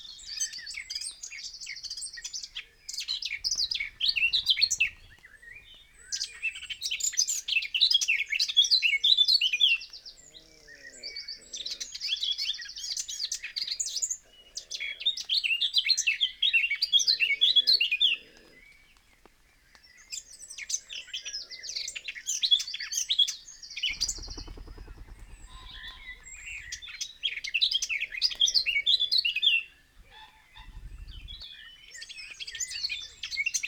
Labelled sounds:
Eurasian Blackcap (Sylvia atricapilla)
- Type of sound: song